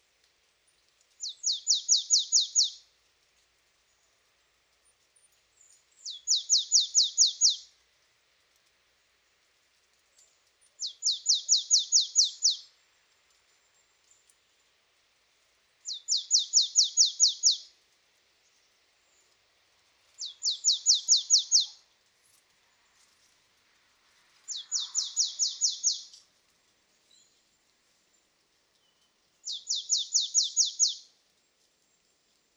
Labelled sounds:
Marsh Tit (Poecile palustris)
- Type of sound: song
- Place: Galez, Hautes-Pyrénées, Occitanie, France
- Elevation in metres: 460
- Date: 2021-01-30 09:16